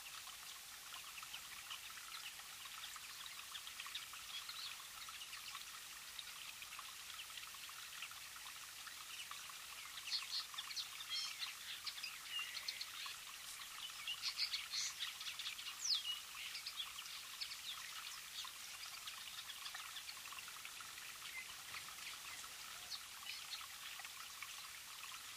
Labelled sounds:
Common Linnet (Linaria cannabina)